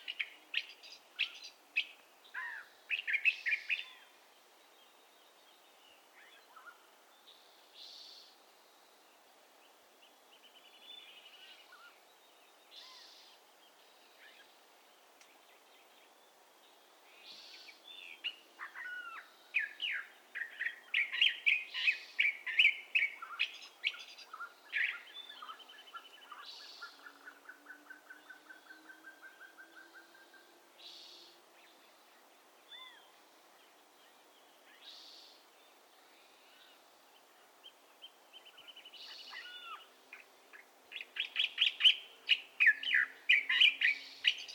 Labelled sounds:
California Thrasher (Toxostoma redivivum)
- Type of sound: song